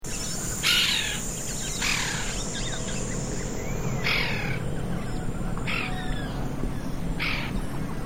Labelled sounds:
Black-capped Donacobius (Donacobius atricapilla)
- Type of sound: alarm call
- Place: Hamburgo, Riberalta, Beni, Bolivia
- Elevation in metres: 135
- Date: 1994-04-01 17:00
- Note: Two birds. In low vegetation along a little creek, close to town